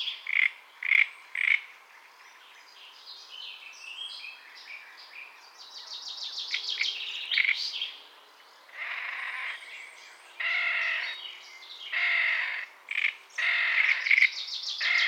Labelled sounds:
Great Reed Warbler (Acrocephalus arundinaceus)